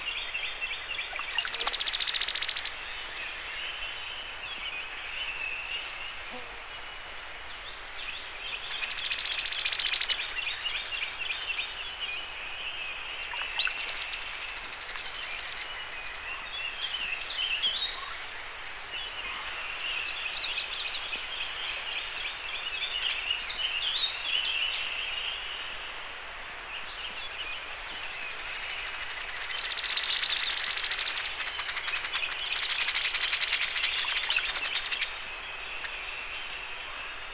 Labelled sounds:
Brown-headed Cowbird (Molothrus ater)
- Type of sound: rattle
- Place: Sequoyah NWR, OK, United States
- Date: 1998-04-10 07:00
- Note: ID certainty 100%. (Archiv. tape 72 side B track 12 seq. A)